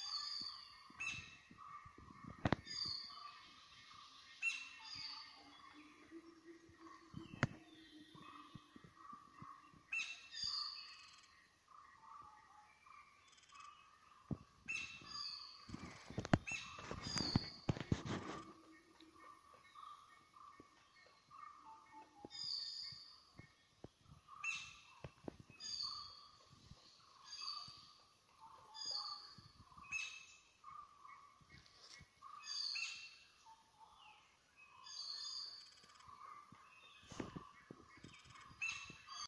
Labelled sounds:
White-bellied Woodpecker (Dryocopus javensis)
- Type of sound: call